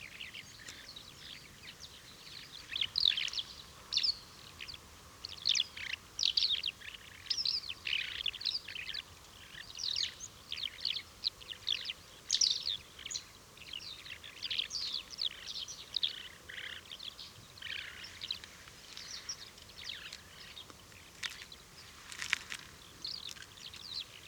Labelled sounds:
Calandra Lark (Melanocorypha calandra)